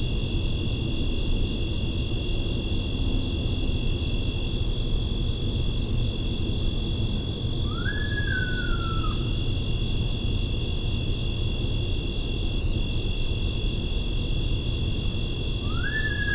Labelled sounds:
Eastern Screech Owl (Megascops asio)
- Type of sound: song